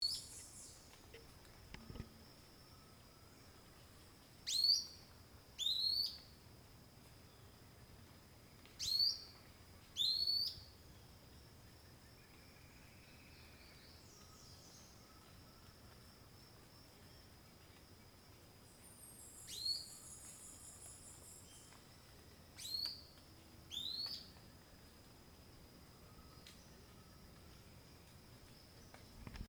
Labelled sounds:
Ochre-cheeked Spinetail (Synallaxis scutata)
- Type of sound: song
- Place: Brejinho de Nazaré, Brejinho de Nazaré, Tocantins, Brazil
- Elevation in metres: 320
- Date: 2015-03-02 06:00